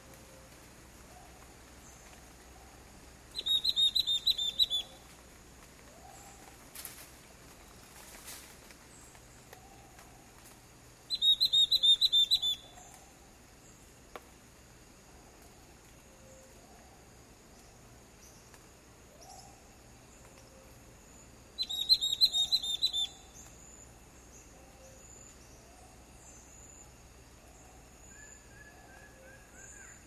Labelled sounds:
Ferruginous-backed Antbird (Myrmoderus ferrugineus)
- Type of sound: song